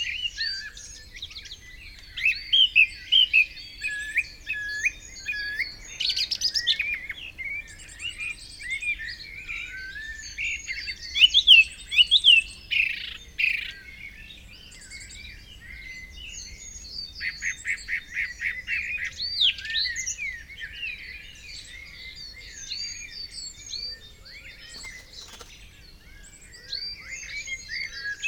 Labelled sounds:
Song Thrush (Turdus philomelos)
- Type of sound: song